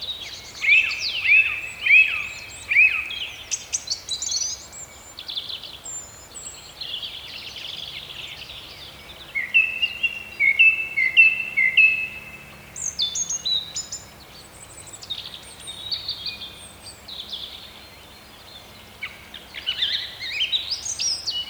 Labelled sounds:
Song Thrush (Turdus philomelos)
- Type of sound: song